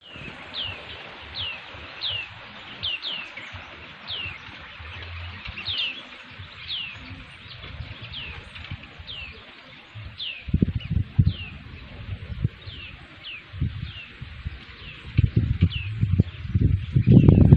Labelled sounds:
Mbulu White-eye (Zosterops mbuluensis)
- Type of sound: call
- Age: adult
- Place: Loitokitok forest near the outward bound school, Kenya
- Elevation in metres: 1800
- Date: 2021-05-27 14:47
- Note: presumed to be a food invitation call because two birdseveral birds seen foraging